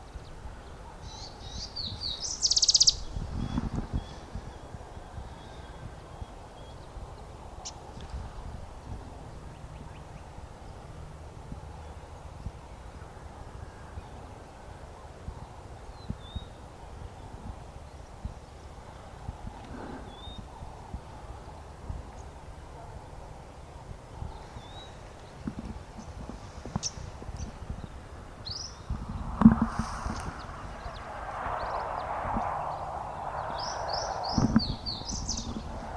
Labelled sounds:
White-bellied Sunbird (Cinnyris talatala)
- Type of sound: call